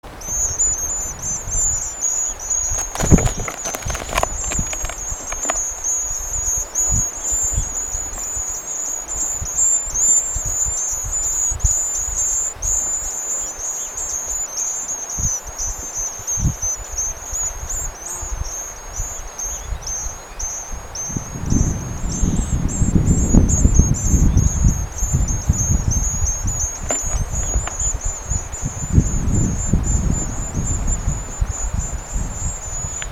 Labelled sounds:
Siberian Nuthatch (Sitta arctica)
- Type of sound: begging call
- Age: nestling
- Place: Momskiy Natsional'nyy Ulus, Sakha Republic, Russian Federation
- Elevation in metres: 480
- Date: 2021-06-14 15:00
- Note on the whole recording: From the hollow